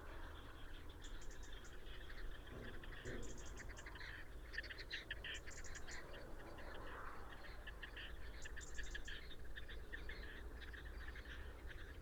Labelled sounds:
Red-legged Partridge (Alectoris rufa)